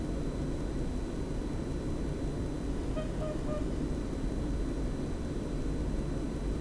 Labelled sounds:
Whooper Swan (Cygnus cygnus)
- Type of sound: nocturnal flight call
- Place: Dirigentvägen, Sweden
- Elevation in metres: 30
- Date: 2024-03-08 02:55
- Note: Nocmig in suburban Uppsala